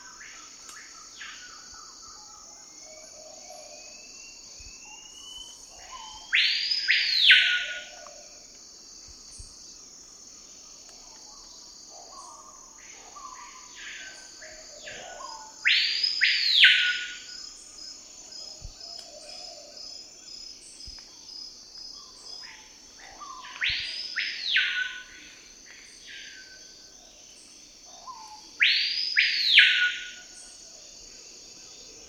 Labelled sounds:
Screaming Piha (Lipaugus vociferans)
- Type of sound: song